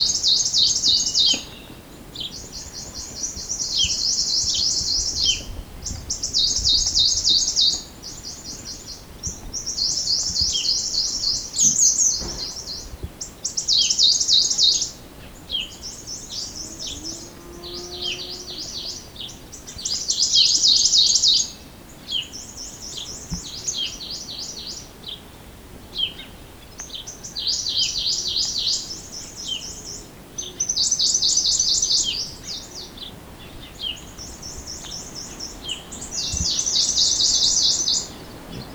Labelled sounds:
Western Crowned Warbler (Phylloscopus occipitalis)
- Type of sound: song
- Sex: male
- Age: adult
- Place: Nako Bus Stop (near Nako), Shimla Division, Himachal Pradesh, India
- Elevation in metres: 3600
- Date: 2023-06-03 07:00
- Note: Multiple birds of same species calling